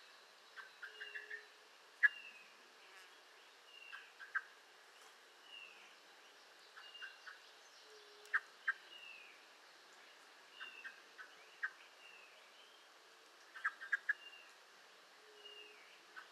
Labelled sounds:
Rufous-backed Thrush (Turdus rufopalliatus)